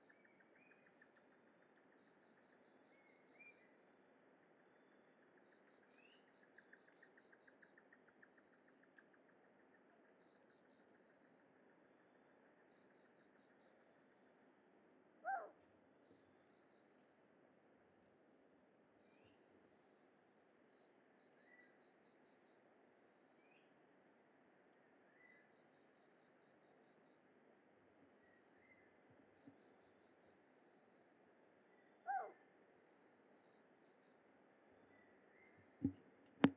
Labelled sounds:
Collared Scops Owl (Otus lettia)
- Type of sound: duet